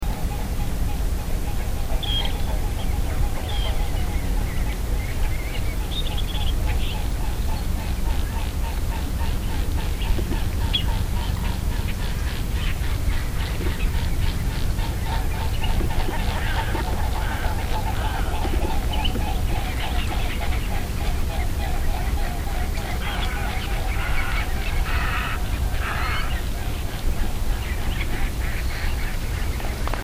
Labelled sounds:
Mute Swan (Cygnus olor)
- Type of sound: wingbeat noises
- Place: Le Teich, Gironde, Aquitaine, France
- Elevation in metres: 0
- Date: 2013-11-28 12:30
- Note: Wingbeat noises - Two Mute Swans were flying over a mixed-species flock in a lagoon. All the birds were resting together in the centre of the lagoon because the shores were frozen. Several birds were calling